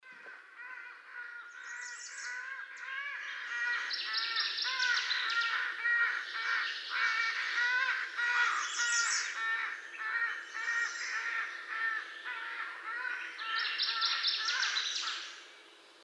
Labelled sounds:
American Crow (Corvus brachyrhynchos)
- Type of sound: call
- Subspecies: hesperis
- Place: Tyhee Lake Provincial Park, near Telkwa, British Columbia, Canada
- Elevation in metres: 500
- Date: 2014-06-22 05:11
- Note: 2nd group recorded today; believed to be a young bird